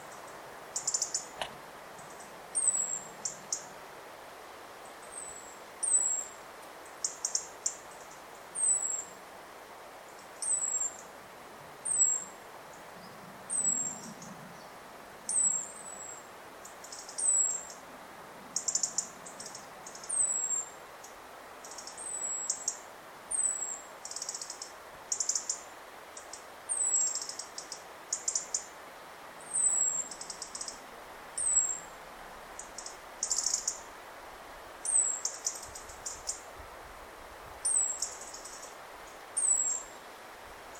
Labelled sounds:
European Robin (Erithacus rubecula)
- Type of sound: alarm call, call
- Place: Gmina Leszno (near Szymanówek), Warsaw West County, Masovian Voivodeship, Poland
- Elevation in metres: 90
- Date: 2023-07-14 09:30